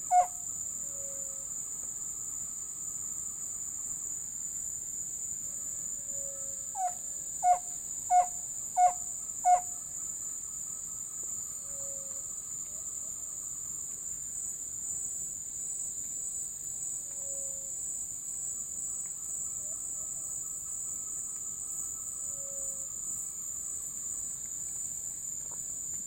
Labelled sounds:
White-lored Antpitta (Hylopezus fulviventris)
- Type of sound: song